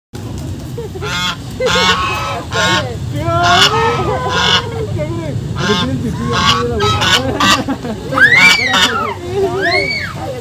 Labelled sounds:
Swan Goose (Anser cygnoides)
- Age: adult
- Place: Bogotá, Bogotá, Colombia
- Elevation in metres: 2600
- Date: 2021-11-07 15:30